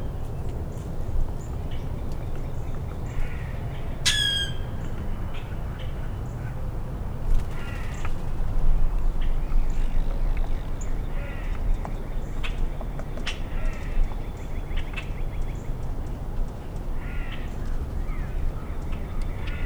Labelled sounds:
Common Grackle (Quiscalus quiscula)
- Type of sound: call